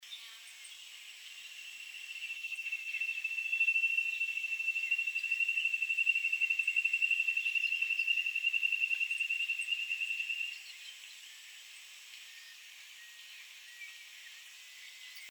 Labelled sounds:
Jungle Bush Quail (Perdicula asiatica)
- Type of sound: call, song, ?
- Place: Uguem VP (near Nagvem), South Goa, Goa, India
- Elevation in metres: 80
- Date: 2017-07-30 10:50